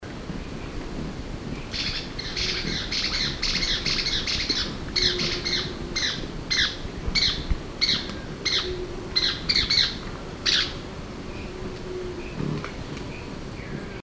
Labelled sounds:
Rufous-breasted Chat-Tyrant (Ochthoeca rufipectoralis)
- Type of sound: call
- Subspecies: obfuscata
- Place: Imbabura: 10 km NW Cuellaje, Cord. de Toisan, Ecuador
- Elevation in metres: 3200
- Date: 1991-09-16 06:05